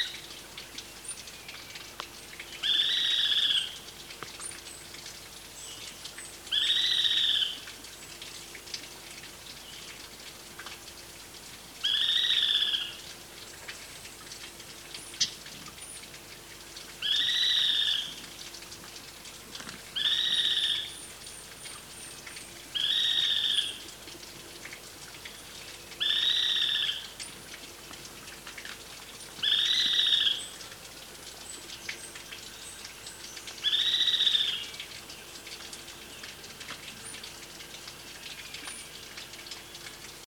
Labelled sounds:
Spillmann's Tapaculo (Scytalopus spillmanni)
- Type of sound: scold